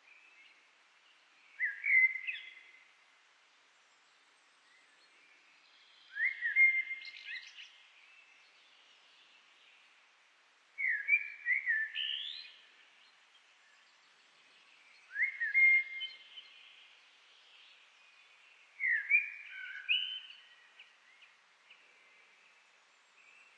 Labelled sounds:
Common Blackbird (Turdus merula)
- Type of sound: song